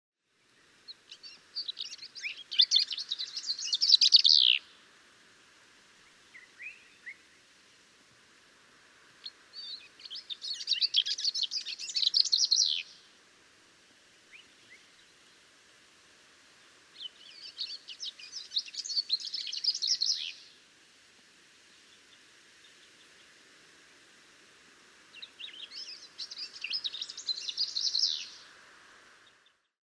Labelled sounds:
Cape Grassbird (Sphenoeacus afer)
- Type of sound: song
- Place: Kurisa Moya, Tzaneen, Limpopo, South Africa
- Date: 2013-02-05 17:00